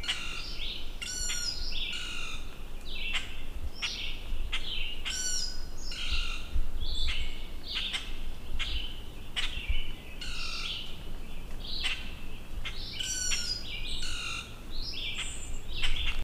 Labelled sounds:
Common Grackle (Quiscalus quiscula)
- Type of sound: song